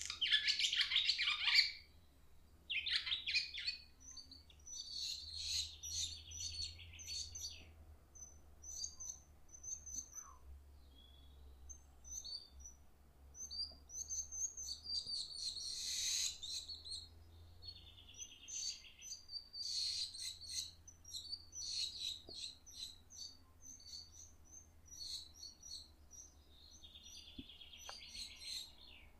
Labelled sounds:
Barn Swallow (Hirundo rustica)